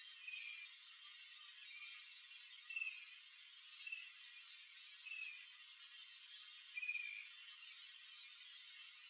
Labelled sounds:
White-bellied Pygmy Tyrant (Myiornis albiventris)
- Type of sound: call
- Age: adult
- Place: Machariapo Valley between Sepia and Sipla, Franz Tamayo, Bolivia
- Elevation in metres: 900
- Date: 2023-10-25 06:40